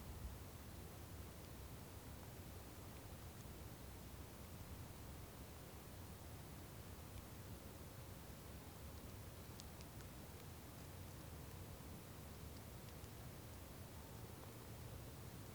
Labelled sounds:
Tawny Owl (Strix aluco)